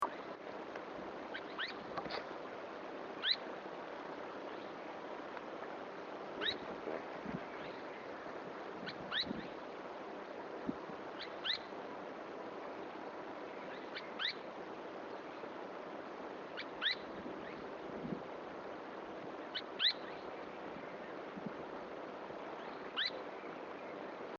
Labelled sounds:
Azara's Spinetail (Synallaxis azarae)
- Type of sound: call
- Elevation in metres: 2100
- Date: 2014-07-19 09:15
- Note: Bird skulking in tea plantation. Seen briefly